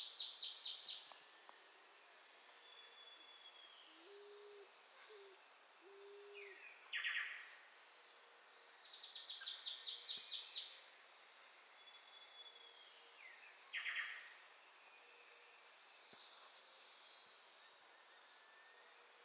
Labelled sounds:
Black-throated Antbird (Myrmophylax atrothorax)